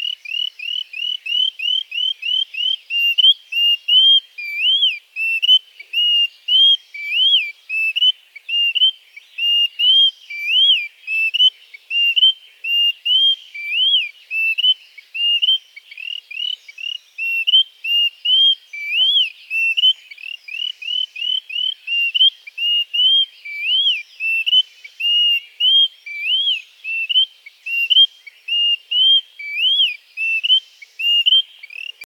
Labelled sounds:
Greater Pewee (Contopus pertinax)
- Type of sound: dawn song